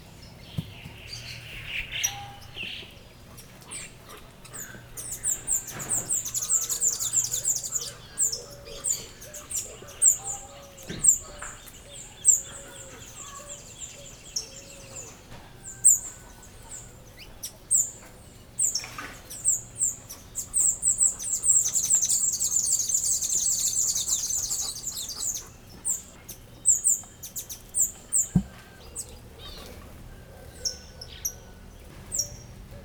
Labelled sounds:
Burnished-buff Tanager (Stilpnia cayana)
- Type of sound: call, song
- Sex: male
- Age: adult
- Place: Reserva do Setor Sítio de Recreio Caraíbas-Goiânia, Goiás, Brazil
- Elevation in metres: 750
- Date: 2022-11-23 10:08
- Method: in the hand